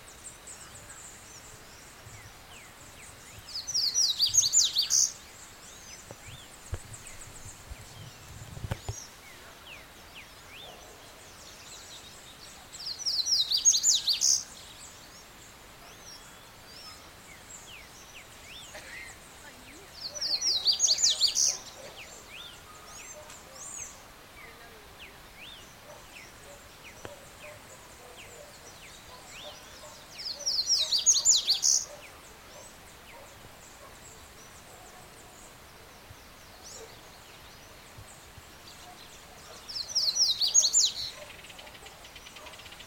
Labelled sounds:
Yellow-bellied Seedeater (Sporophila nigricollis)
- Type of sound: song